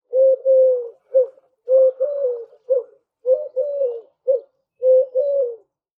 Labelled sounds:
Eurasian Collared Dove (Streptopelia decaocto)
- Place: Drača, Kragujevac, Srbija (near Drača), Sumadija, Serbia
- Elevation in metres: 400
- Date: 2022-03-27 15:00
- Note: Recorded with Rode NTG1 and Sound Devices Mix Pre 6 II